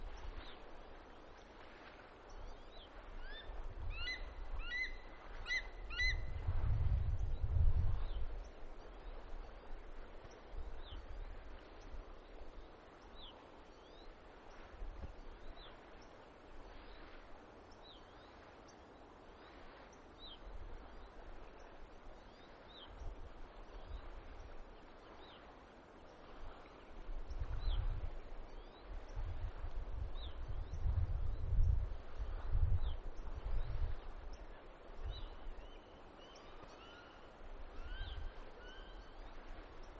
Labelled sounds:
Bald Eagle (Haliaeetus leucocephalus)
- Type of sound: call
- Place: Walker Lake Swan Island, Alaska, United States
- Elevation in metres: 218
- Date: 2014-06-15